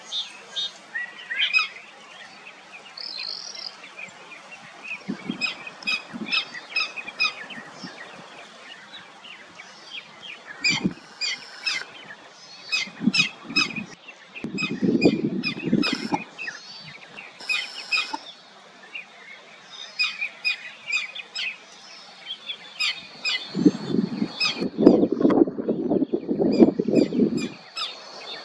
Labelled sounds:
Greater Yellowlegs (Tringa melanoleuca)
- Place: Taratara, Venezuela
- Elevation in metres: 40
- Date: 2021-05-15 16:30